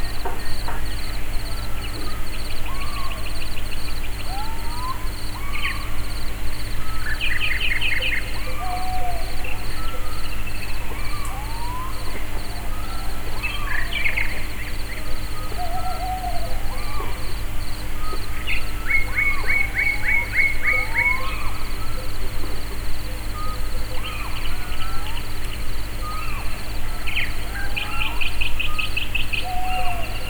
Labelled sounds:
Eurasian Scops Owl (Otus scops)